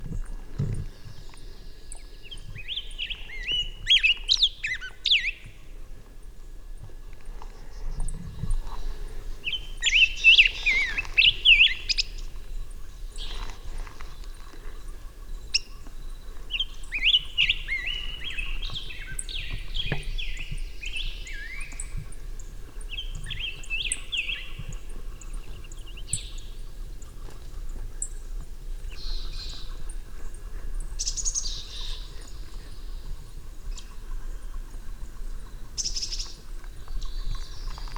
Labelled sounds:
Black-headed Grosbeak (Pheucticus melanocephalus)
- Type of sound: call, song
- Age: adult
- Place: Maverick Canyon, Pequop Range, Elko County, Nevada, United States
- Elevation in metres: 2300
- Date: 2021-06-30 10:00
- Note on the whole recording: Recording is normalized. Bird singing 3 meters up in a Pinyon Pine. Limestone canyon with a woodland of Pinyon Pine, Utah Juniper, Mountain Mahogany, and shrub understory